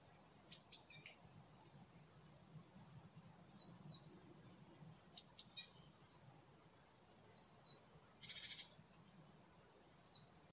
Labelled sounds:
Great Tit (Parus major)
- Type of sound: alarm call, call
- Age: adult
- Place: Kupina, Općina Oprisavci, Brodsko-posavska županija, Croatia
- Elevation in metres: 90
- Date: 2020-08-28 11:00